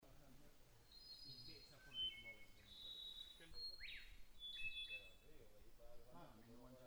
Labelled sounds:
Slate-colored Solitaire (Myadestes unicolor)
- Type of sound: song
- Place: Reserva de la Biosfera Río Plátano - El Copo, frontera entre Olancho y Colon, Honduras
- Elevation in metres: 950
- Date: 2015-07-03 11:30